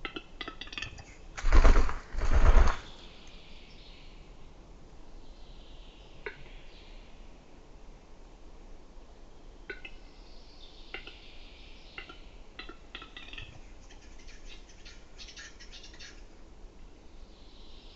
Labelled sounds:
Western Capercaillie (Tetrao urogallus)
- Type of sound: song